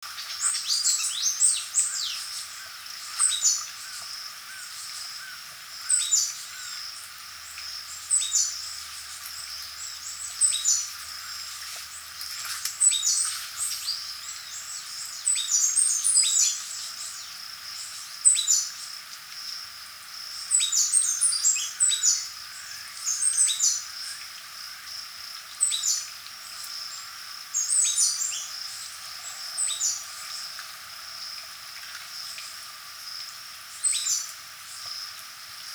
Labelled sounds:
Bicolored Conebill (Conirostrum bicolor)
- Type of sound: song
- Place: PE-035 (near Itapissuma), Itapissuma, Pernambuco, Brazil
- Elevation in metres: 10
- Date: 2020-10-14 06:30